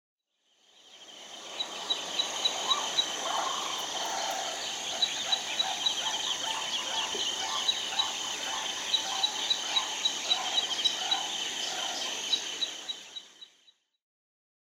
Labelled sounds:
Brolga (Antigone rubicunda)
- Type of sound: song
- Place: Kakadu National Park (near Kakadu), Northern Territory, Australia
- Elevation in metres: 80
- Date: 2012-09-07 06:00